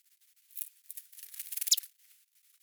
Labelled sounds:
Mangrove Warbler (Setophaga petechia)
- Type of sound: call
- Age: adult
- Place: Topolobampo, Ahome, Sinaloa, Mexico
- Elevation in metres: 40
- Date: 2020-01-08 08:00
- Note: Recforge ll en moto G5 plus